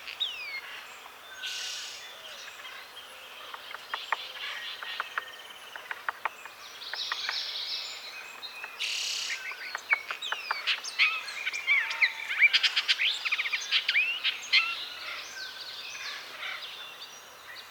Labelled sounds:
Bullock's Oriole (Icterus bullockii)